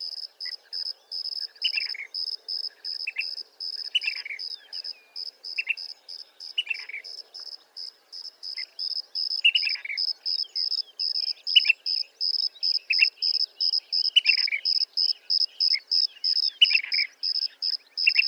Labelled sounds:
Ash-throated Flycatcher (Myiarchus cinerascens)
- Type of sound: dawn song